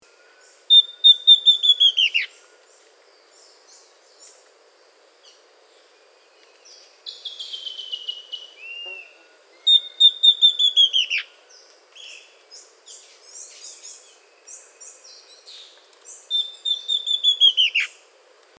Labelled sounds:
Southern Chestnut-tailed Antbird (Sciaphylax hemimelaena)
- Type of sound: song
- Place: Cristalino Jungle Lodge, MT, Brazil
- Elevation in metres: 250
- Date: 2009-09-23 10:00